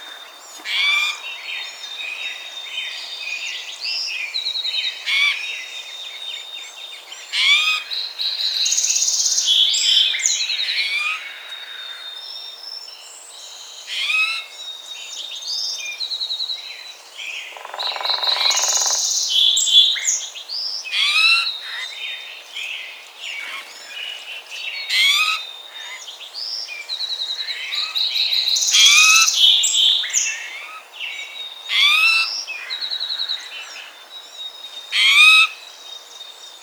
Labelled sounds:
Spotted Towhee (Pipilo maculatus)
- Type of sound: call
- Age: adult
- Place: Thornton Creek Ravine, Seattle, King County, Washington, United States
- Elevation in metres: 60
- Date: 2020-04-19 06:12
- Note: Bird unseen in dense undergrowth in wooded ravine